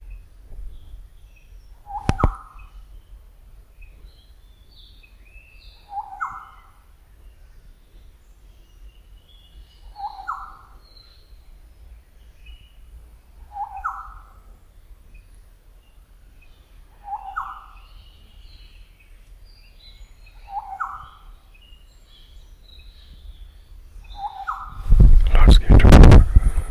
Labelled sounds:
Large Scimitar Babbler (Erythrogenys hypoleucos)
- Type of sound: song
- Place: Kaziranga National Park, Assam (Panbari), India
- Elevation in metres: 110
- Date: 2014-11-03 10:30
- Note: A pair in the area. Damp gully with dense vegetation